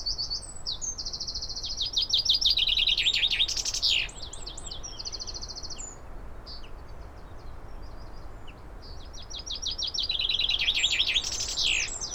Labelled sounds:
Common Chaffinch (Fringilla coelebs)